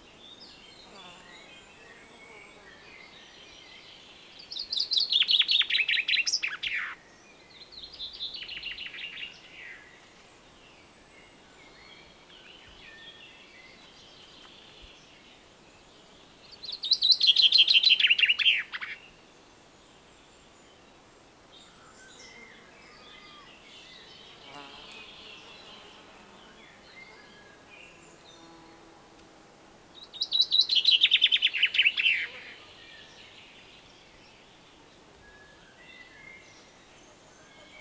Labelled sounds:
Common Chaffinch (Fringilla coelebs)
- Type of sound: song